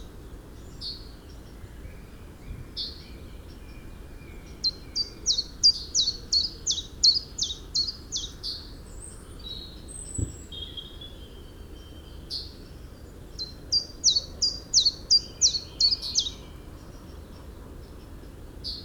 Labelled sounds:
Common Chiffchaff (Phylloscopus collybita)
- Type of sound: song